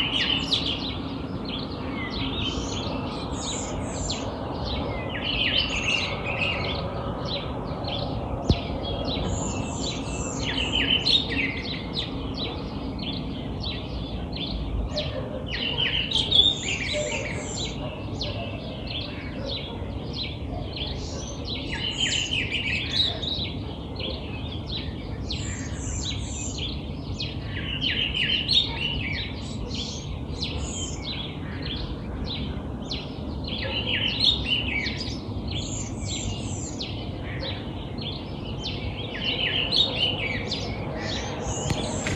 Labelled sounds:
Karoo Thrush (Turdus smithi)
- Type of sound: song
- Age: adult
- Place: Randburg, Gauteng, South Africa
- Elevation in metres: 1500
- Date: 2021-09-14 05:20